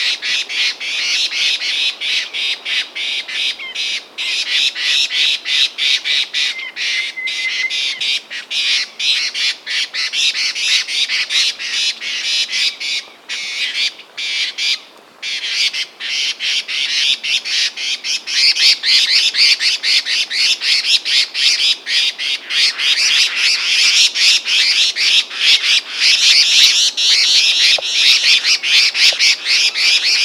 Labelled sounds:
Steere's Liocichla (Liocichla steerii)
- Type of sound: call